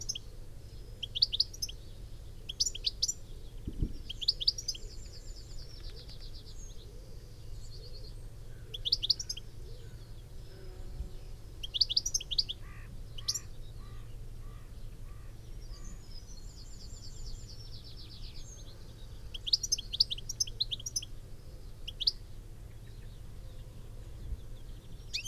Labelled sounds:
European Goldfinch (Carduelis carduelis)
- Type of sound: call, flight call, song
- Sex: male
- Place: Ryedale District (near Helperthorpe), North Yorkshire, England, United Kingdom
- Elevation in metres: 80
- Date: 2012-07-22 06:21
- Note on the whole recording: Goldfinch song and call ... not filtered ... parabolic